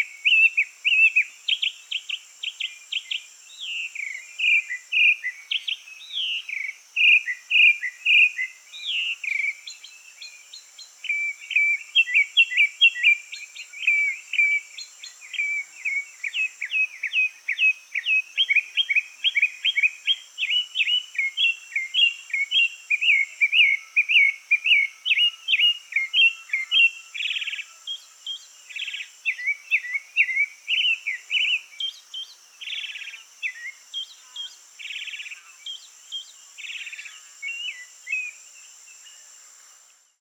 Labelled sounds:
African Thrush (Turdus pelios)
- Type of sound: song